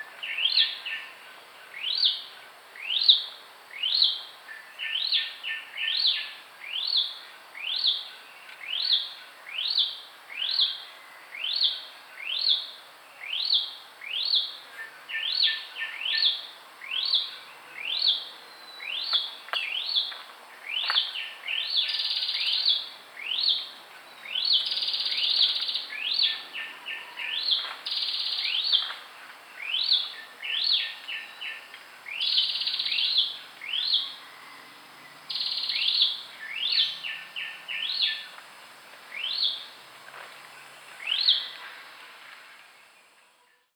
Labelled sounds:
Dark-necked Tailorbird (Orthotomus atrogularis)